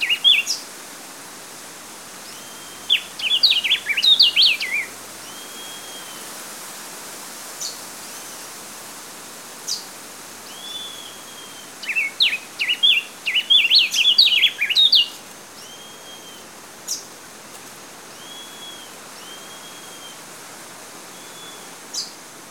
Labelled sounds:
Fawn-breasted Wren (Cantorchilus guarayanus)
- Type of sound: song